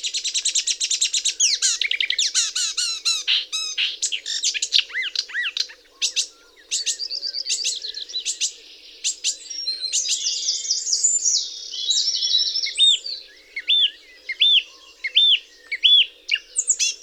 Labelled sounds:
Marsh Warbler (Acrocephalus palustris)
- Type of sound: song